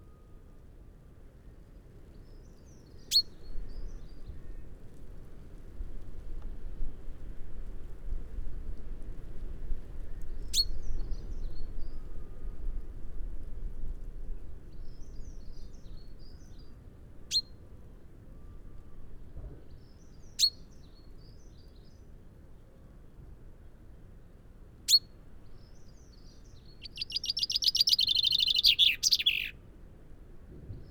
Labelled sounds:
Common Chaffinch (Fringilla coelebs)